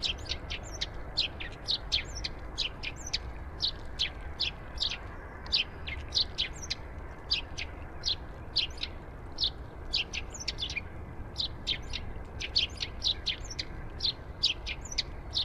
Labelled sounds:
Eurasian Tree Sparrow (Passer montanus)
- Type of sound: song